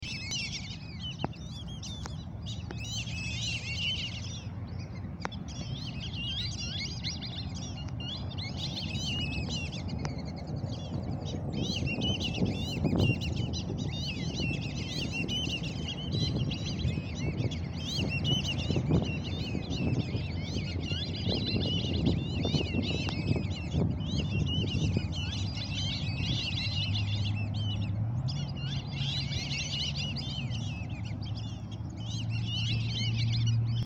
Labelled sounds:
Black-bellied Whistling Duck (Dendrocygna autumnalis)
- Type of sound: song
- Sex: female, male
- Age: adult, juvenile
- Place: Codazzi Park (near Turmero), Santiago Mariño, Aragua, Venezuela
- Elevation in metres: 460
- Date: 2020-10-22 09:30